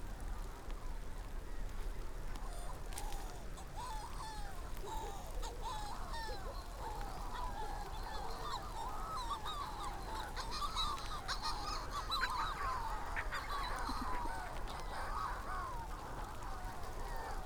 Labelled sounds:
Manx Shearwater (Puffinus puffinus)
- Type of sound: call